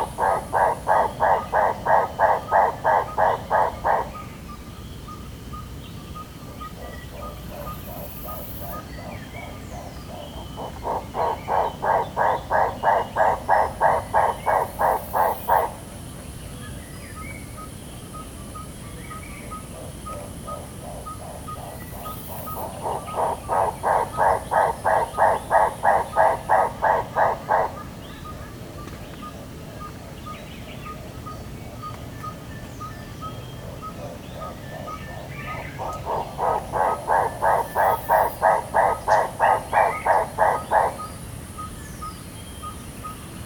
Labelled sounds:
Knysna Turaco (Tauraco corythaix)